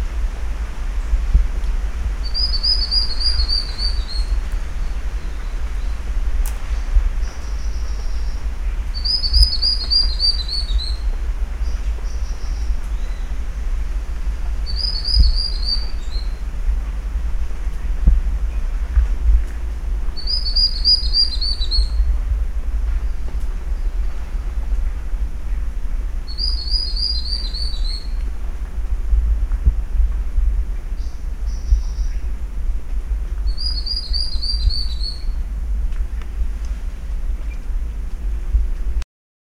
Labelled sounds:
White-bibbed Antbird (Myrmoderus loricatus)
- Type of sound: song